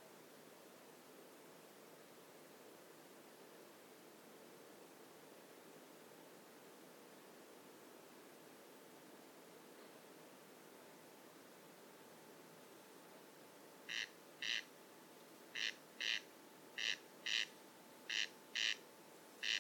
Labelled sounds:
Corn Crake (Crex crex)
- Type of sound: song